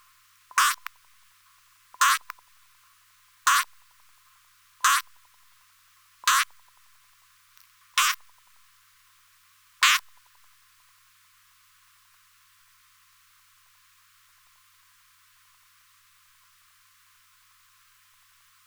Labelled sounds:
More-modest Plump Bush-cricket (Isophya modestior)
- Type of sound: calling song